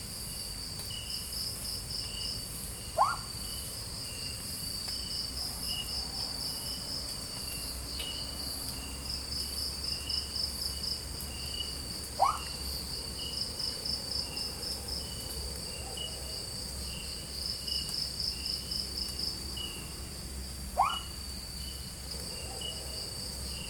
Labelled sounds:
Sunda Frogmouth (Batrachostomus cornutus)
- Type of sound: song
- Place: Tun Fuad Stephens Park, Sabah, Malaysia
- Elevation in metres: 20
- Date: 2022-11-06 04:30